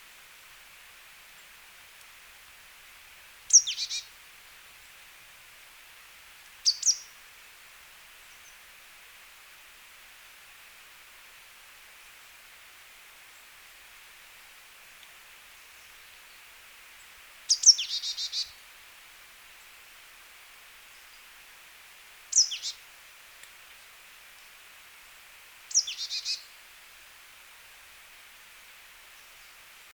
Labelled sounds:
Marsh Tit (Poecile palustris)
- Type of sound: call